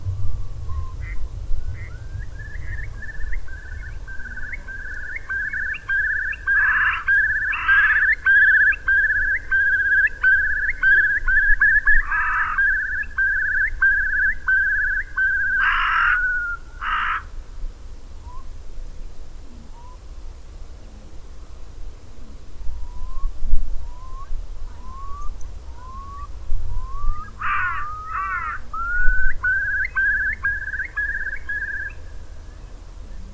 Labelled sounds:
Eurasian Curlew (Numenius arquata)
- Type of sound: song
- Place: Great Britain (near Quernmore), Lancashire, England, United Kingdom
- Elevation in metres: 100
- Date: 2021-03-06 11:00